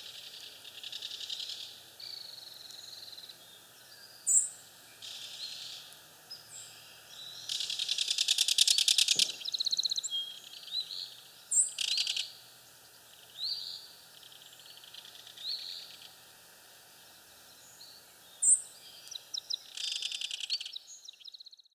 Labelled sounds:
Red Fox Sparrow (Passerella iliaca)
- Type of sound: call